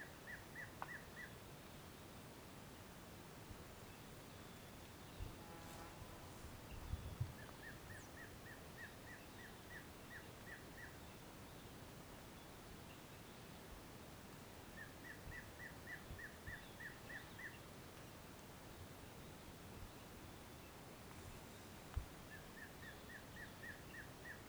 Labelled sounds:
Smoky Bush Tyrant (Myiotheretes fumigatus)
- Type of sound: song